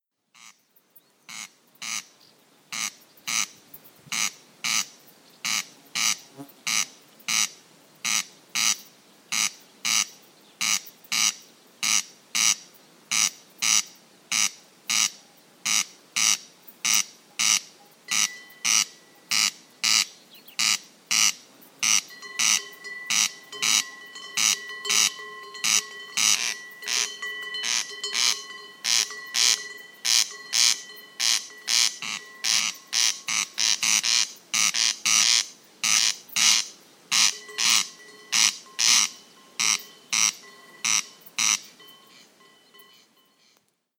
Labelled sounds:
Corn Crake (Crex crex)
- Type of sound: song, two males
- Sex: male
- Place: Campofontana, Lessinia, Verona, Veneto, Italy
- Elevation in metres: 1200
- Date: 2014-07-06 06:30